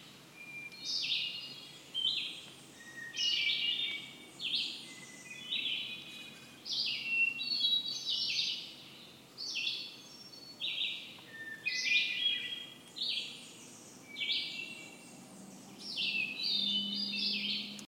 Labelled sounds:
Hermit Thrush (Catharus guttatus)
- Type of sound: song